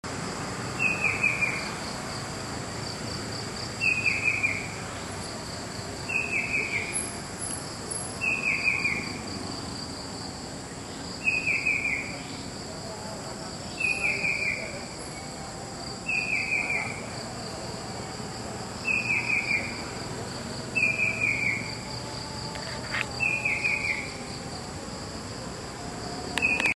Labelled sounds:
Banded Bay Cuckoo (Cacomantis sonneratii)
- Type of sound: song
- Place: Tembalang, Kota Semarang, Jawa Tengah, Indonesia
- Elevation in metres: 200
- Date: 2017-03-12 18:00